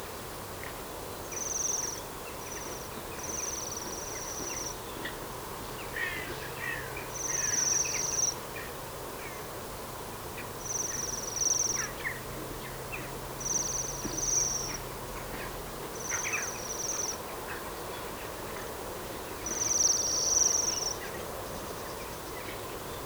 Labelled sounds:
Bohemian Waxwing (Bombycilla garrulus)
- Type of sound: call
- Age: adult
- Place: Vindbron (near Uppsala), Uppsala, Uppsala län, Sweden
- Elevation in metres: 0
- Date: 2024-01-28 09:20
- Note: 6 birds sitting in a tree